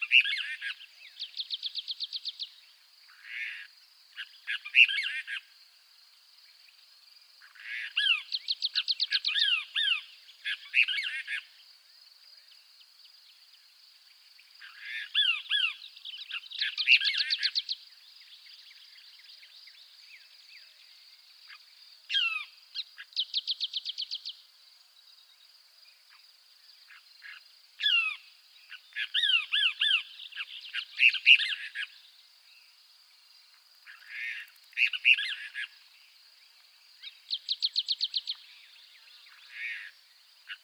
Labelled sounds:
Cassin's Kingbird (Tyrannus vociferans)
- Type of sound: dawn song